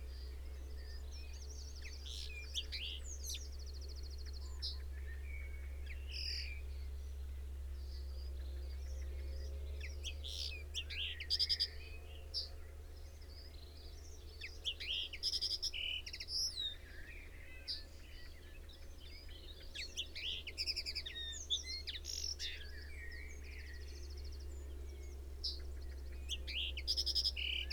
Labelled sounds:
Common Linnet (Linaria cannabina)
- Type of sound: song